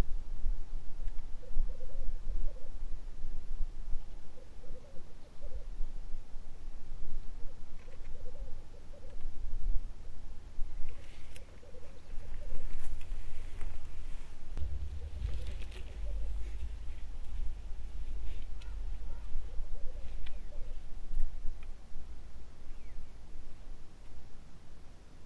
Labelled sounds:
Black Grouse (Lyrurus tetrix)